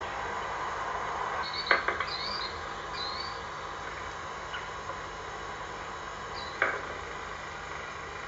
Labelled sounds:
Killdeer (Charadrius vociferus)
- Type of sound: flight call
- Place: Whiteville, Columbus, North Carolina, United States
- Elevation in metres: 20
- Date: 2000-10-14 09:30
- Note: The recording was made from a video file